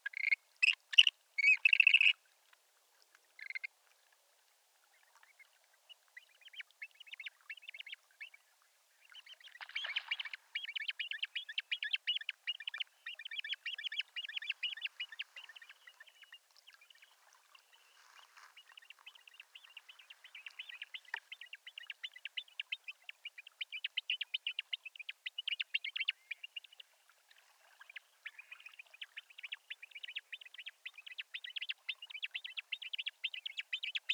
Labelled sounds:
Western Grebe (Aechmophorus occidentalis)